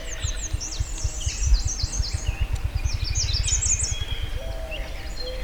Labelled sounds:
Ruffed Grouse (Bonasa umbellus)
- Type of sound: Wing drum
- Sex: male
- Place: Au Sable SF - Big Creek Rd, Michigan, United States
- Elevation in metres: 180
- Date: 2018-05-13 09:10
- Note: Only hear it with headphones